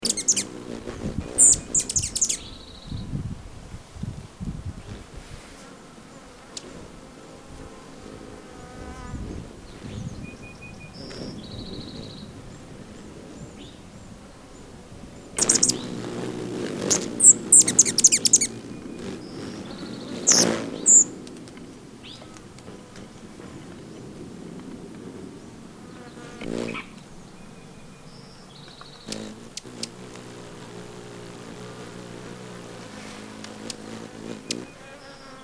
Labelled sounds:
Allen's Hummingbird (Selasphorus sasin)
- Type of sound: call
- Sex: female
- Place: Big Santa Anita Canyon, San Gabriel Mountains, Los Angeles County, California, United States
- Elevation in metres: 600
- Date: 2015-05-23 08:50